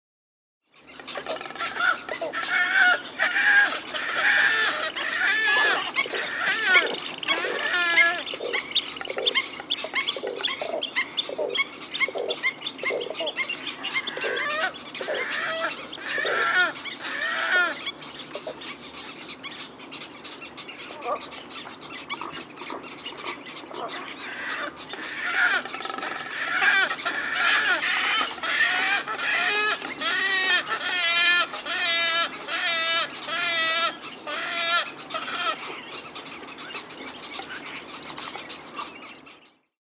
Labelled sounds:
Wood Stork (Mycteria americana)
- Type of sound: begging call
- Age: juvenile
- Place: Wakodahatchee Wetlands, Palm Beach County, Florida, United States
- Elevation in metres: 10
- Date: 2014-07-11 14:39
- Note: near full-sized nestling in colony